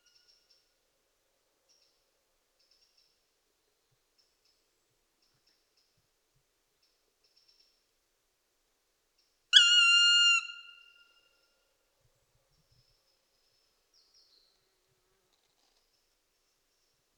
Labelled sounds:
Black Woodpecker (Dryocopus martius)
- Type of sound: call